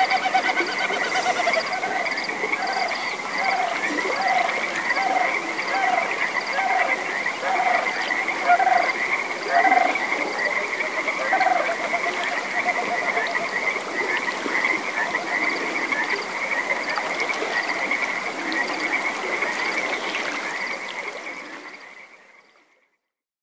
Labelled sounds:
Sandhill Crane (Antigone canadensis)
- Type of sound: call